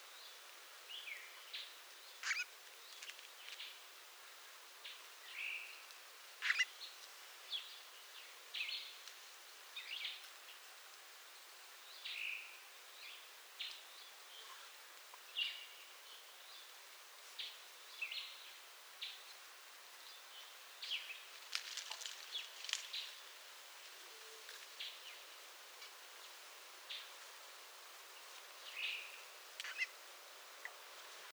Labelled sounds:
Hepatic Tanager (Piranga hepatica)
- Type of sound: call